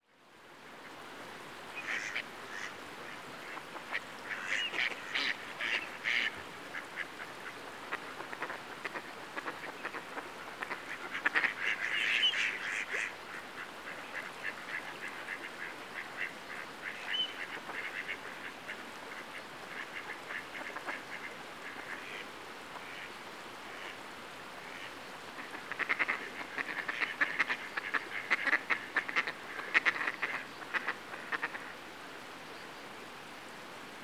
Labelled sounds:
Mallard (Anas platyrhynchos)
- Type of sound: call
- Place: Gemeinde Thüringen (near Thüringen), Bludenz, Vorarlberg, Austria
- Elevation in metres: 700
- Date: 2022-01-02 10:30